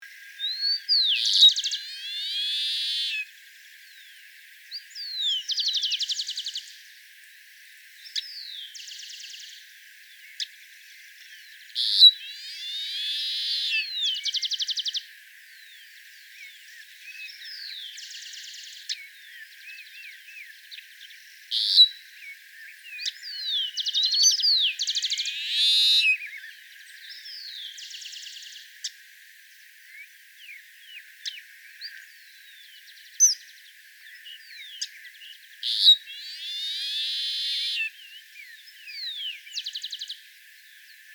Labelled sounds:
Yellow-hooded Blackbird (Chrysomus icterocephalus)
- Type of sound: song
- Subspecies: bogotensis
- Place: Parque La Florida, Bogota, Colombia
- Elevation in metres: 2600
- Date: 2008-07-14 10:20